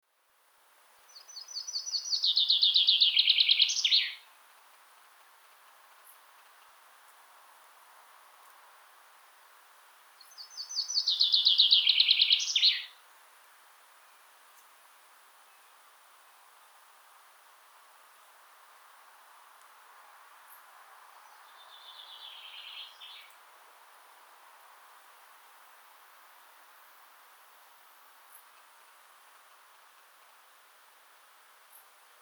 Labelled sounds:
Common Chaffinch (Fringilla coelebs)
- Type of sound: song
- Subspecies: coelebs
- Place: Domaine des Deux Hêtres, Frameries, Hainaut, Région Wallonne, Belgium
- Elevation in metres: 140
- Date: 2023-07-20 17:00
- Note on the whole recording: Singing twice nearby at first, then more distant